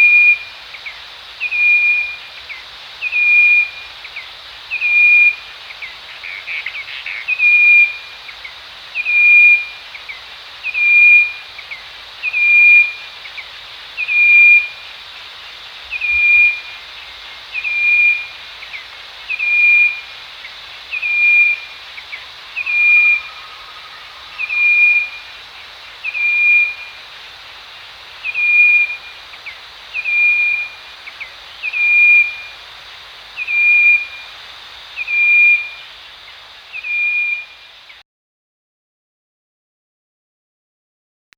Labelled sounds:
Striped Wren-Babbler (Kenopia striata)
- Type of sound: song